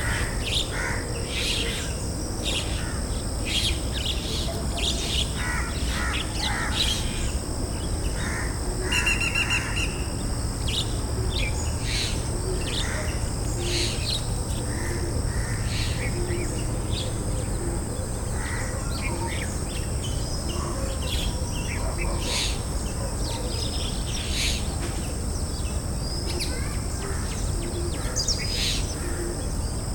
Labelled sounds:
Jungle Myna (Acridotheres fuscus)
- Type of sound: call
- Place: Bardez (near Calangute), North Goa, Goa, India
- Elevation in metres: 10
- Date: 2014-11-17 06:00